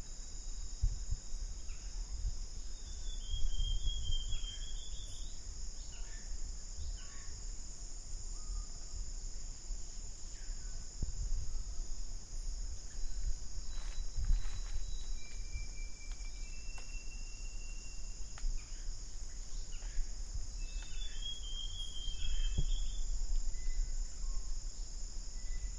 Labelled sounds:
Rothschild's Grosbeak (Cyanocompsa rothschildii)
- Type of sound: song